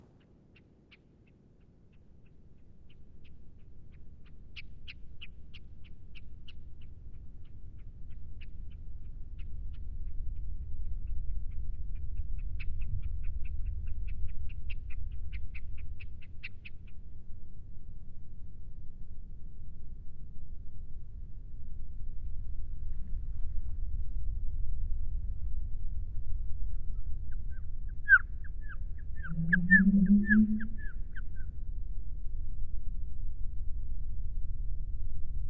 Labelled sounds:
Fuegian Snipe (Gallinago stricklandii)
- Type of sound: nocturnal flight call
- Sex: male
- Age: adult
- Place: Punta Arenas, Magallanes Province, Magallanes and Chilean Antarctica, Chile
- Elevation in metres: 55
- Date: 2021-11-01 22:00
- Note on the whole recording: Observed starting aerial display at dusk, the display goes on for more than an hour